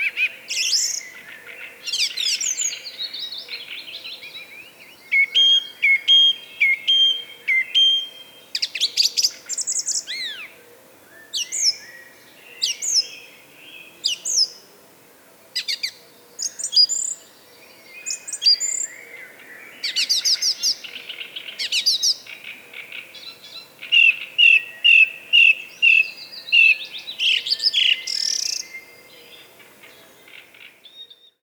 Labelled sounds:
Song Thrush (Turdus philomelos)
- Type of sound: song